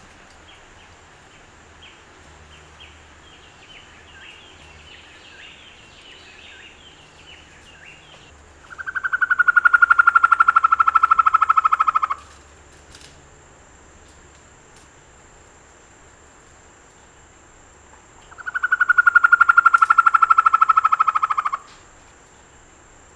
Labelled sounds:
Masked Antpitta (Hylopezus auricularis)
- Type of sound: song